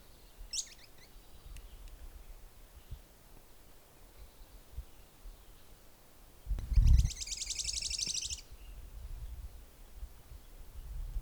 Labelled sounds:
Sharp-billed Canastero (Asthenes pyrrholeuca)
- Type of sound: call, song
- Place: Curacautín, Malleco, Araucanía, Chile
- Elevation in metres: 900
- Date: 2019-11-27 11:00